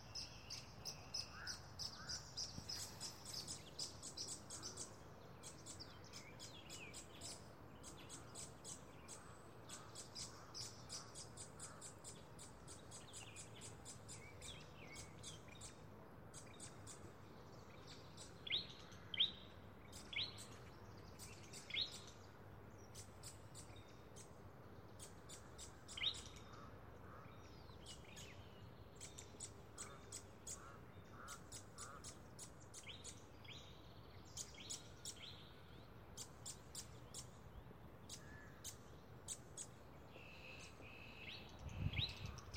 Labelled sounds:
Singing Cisticola (Cisticola cantans)
- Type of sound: call